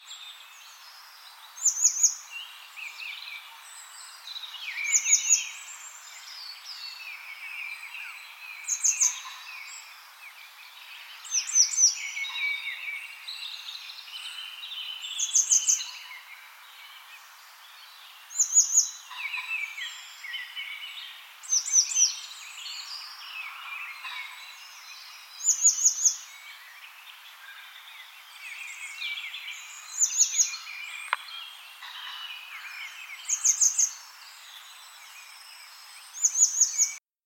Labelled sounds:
Grey Wagtail (Motacilla cinerea)
- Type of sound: song
- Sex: male
- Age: adult
- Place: Winkworth Arboretum, Surrey, England, United Kingdom
- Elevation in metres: 70
- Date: 2020-02-21 07:10